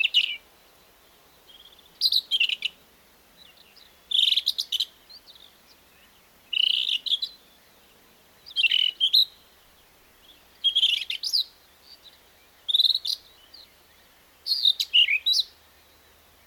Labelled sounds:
Rufous-tailed Scrub Robin (Cercotrichas galactotes)
- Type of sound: song